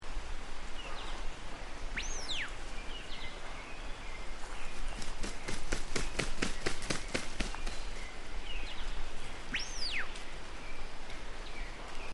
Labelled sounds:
Bare-faced Curassow (Crax fasciolata)
- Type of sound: call
- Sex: male
- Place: Cristalino Jungle Lodge, MT, Brazil
- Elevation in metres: 260
- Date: 2011-09-15 06:05
- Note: Wing flapping and high-pitched whistles from a close bird that frequents the lodge grounds near the dining hall